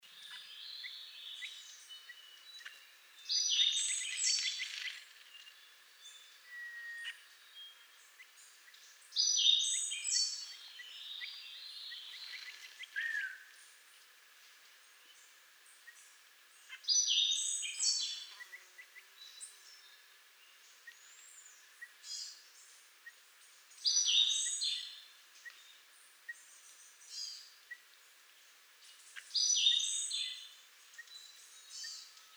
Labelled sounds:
Blue-crowned Chlorophonia (Chlorophonia occipitalis)
- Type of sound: call
- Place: Canada Honda, near El Triunfo, Chiapas, Mexico
- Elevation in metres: 1300
- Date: 2015-03-27 10:36
- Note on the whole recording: pair, same as recorded before, working on a nest in epiphytic growth 15m up on a large trunk; soft calls including a twitter series at 0:03 (solitaire overlying it) and more soft notes (nearly constant in the recording), little barks, and harsher rasps